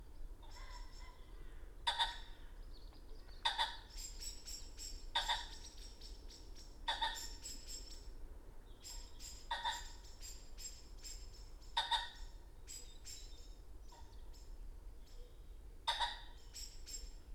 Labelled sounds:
Common Pheasant (Phasianus colchicus)
- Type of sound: call, flight call
- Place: Ryedale District (near Helperthorpe), North Yorkshire, England, United Kingdom
- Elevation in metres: 80
- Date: 2014-01-20 07:15
- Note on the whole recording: Pheasant calls ... not filtered ... parabolic